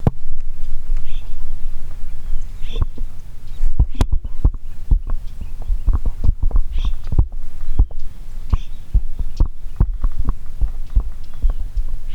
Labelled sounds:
Florida Scrub Jay (Aphelocoma coerulescens)
- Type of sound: call
- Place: Pine Flatwoods Trail, Merritt Island NWR, Brevard County, Florida, United States
- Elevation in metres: 0
- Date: 2023-01-08 09:30
- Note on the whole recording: Unmodified recording. At least two of the birds were interacting by calls with Red-bellied Woodpeckers that were several meters distant. The habitat was an open sandy area with tall pines and various shrubs scattered among palmettos. Several family groups of Florida Scrub Jays were seen here that day. See XC796351 for bill clicking made by one of the jays in a pine tree a couple of minutes before this recording. The jays often flew down to the ground to forage and made various sounds while on the ground. The last calls on this recording were made when a pair of the jays flew to a tree where there was a pair of Red-bellied Woodpeckers